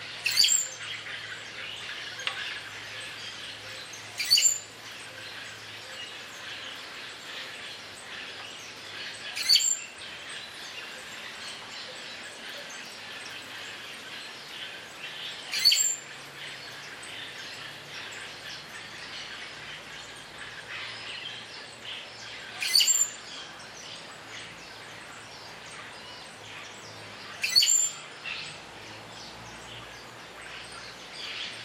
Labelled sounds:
Screaming Cowbird (Molothrus rufoaxillaris)
- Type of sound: call